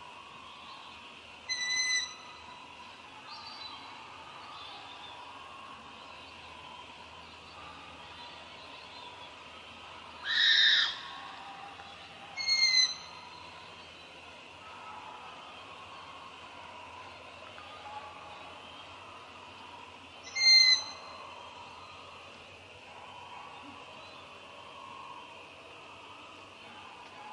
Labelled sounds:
Striped Owl (Asio clamator)
- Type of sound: call